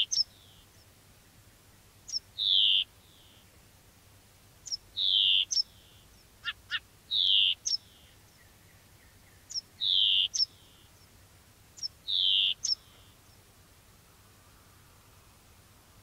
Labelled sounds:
Blyth's Reed Warbler (Acrocephalus dumetorum)